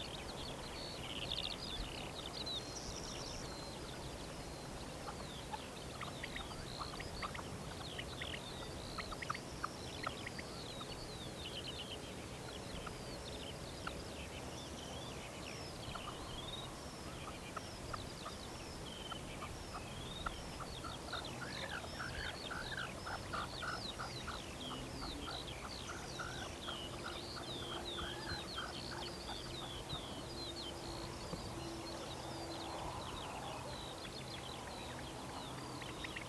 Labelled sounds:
Red-legged Partridge (Alectoris rufa)
- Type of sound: call